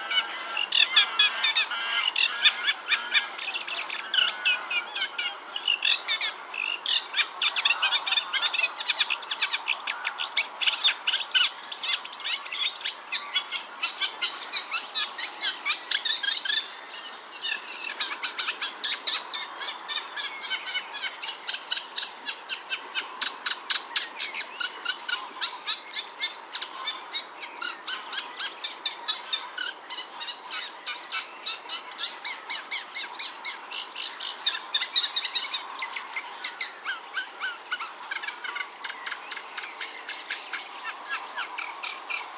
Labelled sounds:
Eurasian Reed Warbler (Acrocephalus scirpaceus)
- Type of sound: song